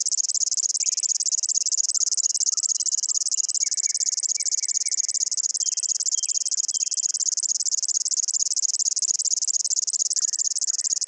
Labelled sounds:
River Warbler (Locustella fluviatilis)
- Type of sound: song